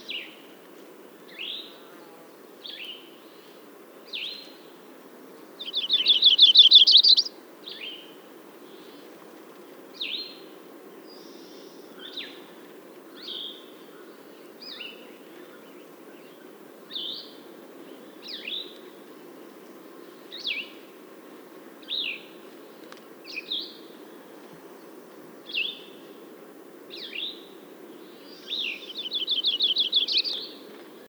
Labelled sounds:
Audubon's Warbler (Setophaga auduboni)
- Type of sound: song